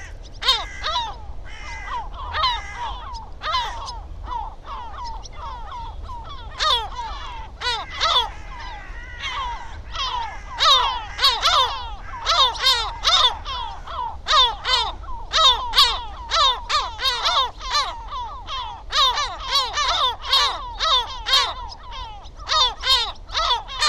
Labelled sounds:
Yellow-legged Gull (Larus michahellis)